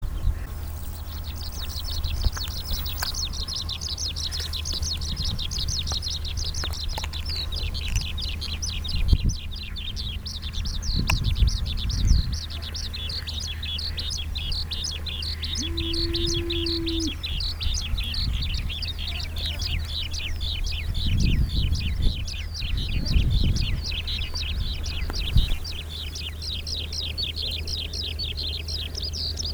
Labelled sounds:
Oriental Skylark (Alauda gulgula)
- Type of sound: song
- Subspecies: inconspicua
- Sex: male
- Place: Jizzakh District, Jizzakh Province, Uzbekistan
- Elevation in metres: 300
- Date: 2014-05-07 07:30